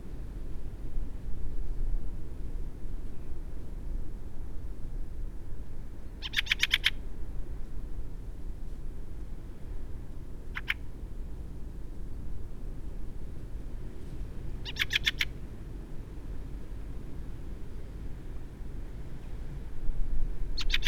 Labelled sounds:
Fieldfare (Turdus pilaris)
- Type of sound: call